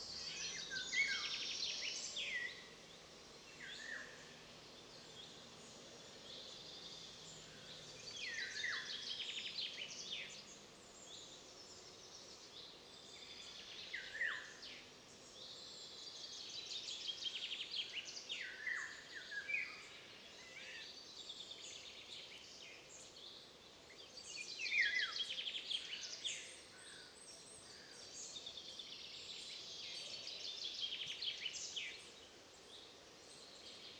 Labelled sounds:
Eurasian Golden Oriole (Oriolus oriolus)
- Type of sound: song
- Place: Les Bréviaires, Yvelines, Île-de-France, France
- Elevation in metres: 170
- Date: 2020-05-22 05:30